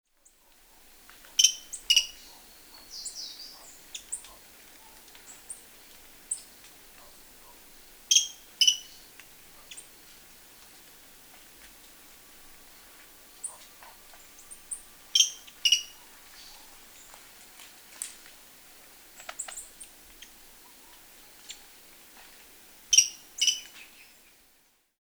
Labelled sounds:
Eye-ringed Tody-Tyrant (Hemitriccus orbitatus)
- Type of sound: canto
- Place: RPPN Volta Velha - Sede, Brazil
- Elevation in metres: 10
- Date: 2019-05-26 07:25